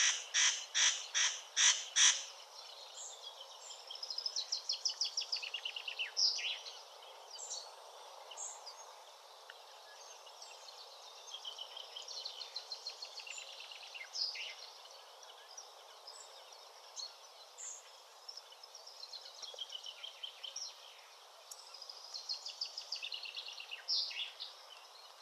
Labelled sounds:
Spotted Nutcracker (Nucifraga caryocatactes)